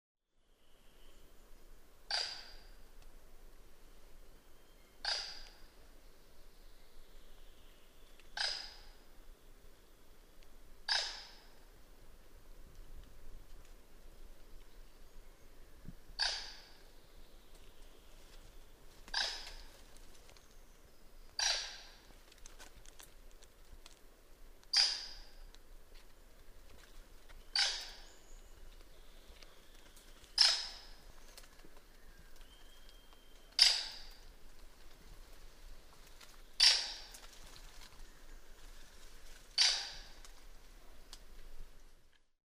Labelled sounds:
Blue Coua (Coua caerulea)
- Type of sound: call
- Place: Bemanevika, Mahajanga, Madagascar
- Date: 2012-10-06 10:00